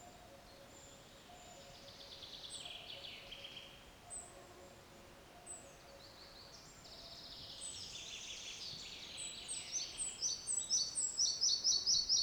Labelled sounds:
Red-breasted Flycatcher (Ficedula parva)